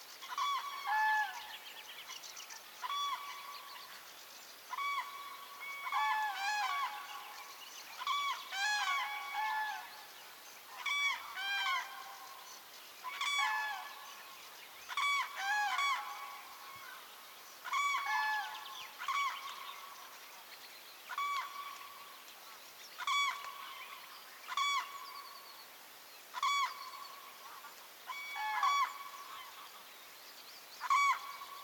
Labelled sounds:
Common Crane (Grus grus)